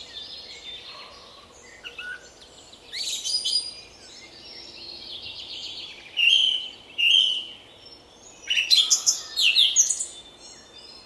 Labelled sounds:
Song Thrush (Turdus philomelos)
- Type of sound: song